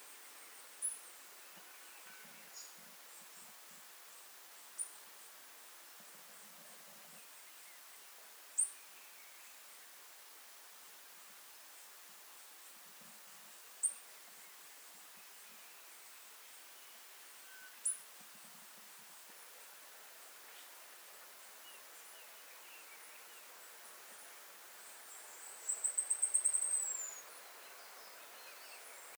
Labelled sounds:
Green-and-black Fruiteater (Pipreola riefferii)